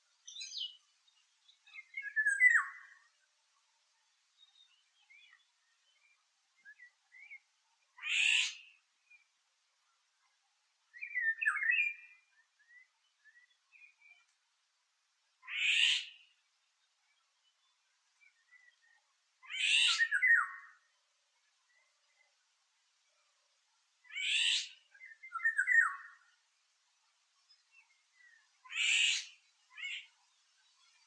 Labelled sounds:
Eurasian Golden Oriole (Oriolus oriolus)